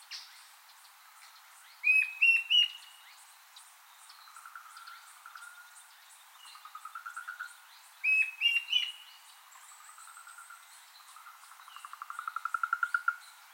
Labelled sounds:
Brown-banded Antpitta (Grallaria milleri)
- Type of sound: song